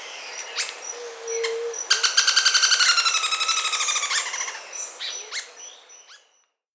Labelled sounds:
Sepia-capped Flycatcher (Leptopogon amaurocephalus)
- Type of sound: call, song
- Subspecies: diversus
- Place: Mana Dulce, Cundinamarca, Colombia
- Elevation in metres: 380
- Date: 2020-03-24 09:30